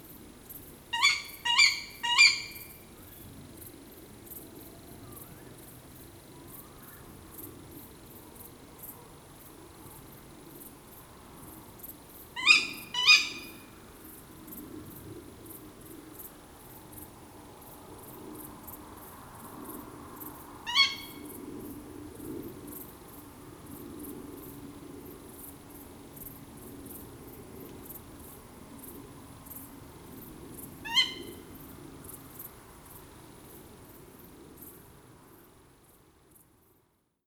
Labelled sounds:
Tawny Owl (Strix aluco)
- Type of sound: alarm call